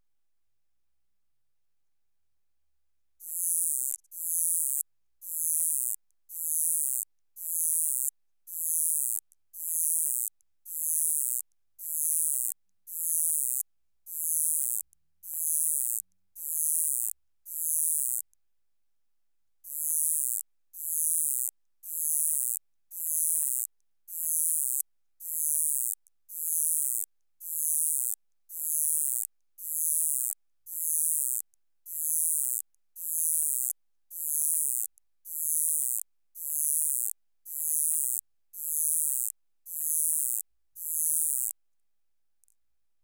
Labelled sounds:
Rough Saddle Bush-cricket (Uromenus rugosicollis)
- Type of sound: calling song